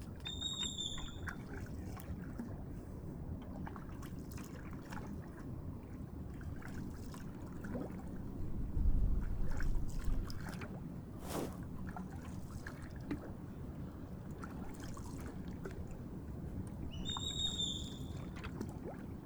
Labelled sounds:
Rufous Crab Hawk (Buteogallus aequinoctialis)
- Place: Conde, State of Bahia, Brazil
- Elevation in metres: 0
- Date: 2021-01-17 06:30